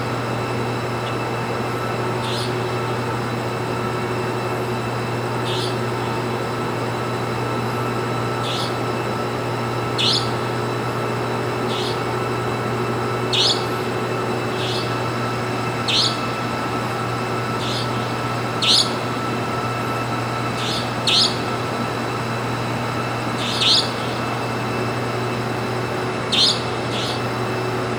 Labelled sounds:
Savanna Nightjar (Caprimulgus affinis)
- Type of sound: call, song
- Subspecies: stictomus
- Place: Shanshang District, Tainan City, Taiwan
- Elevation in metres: 50
- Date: 2023-06-21 20:46